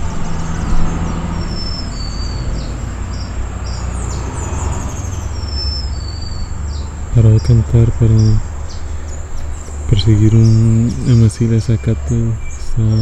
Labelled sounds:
Scaly-breasted Hummingbird (Phaeochroa cuvierii)
- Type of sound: song